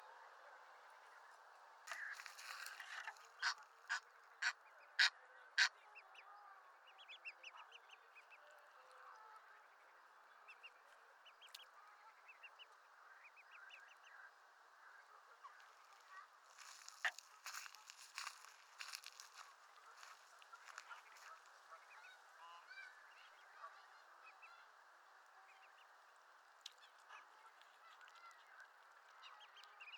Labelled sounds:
Egyptian Goose (Alopochen aegyptiaca)
- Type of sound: begging call, call
- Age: adult, nestling
- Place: Sausset Park (near Aulnay-sous-Bois), Seine-Saint-Denis, Île-de-France, France
- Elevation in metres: 70
- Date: 2022-04-20 16:30
- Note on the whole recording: wildtronics mono amplified Tascam Dr05 two adults and 6 chicks..the low pitch sounds are adults, the high pitch chicks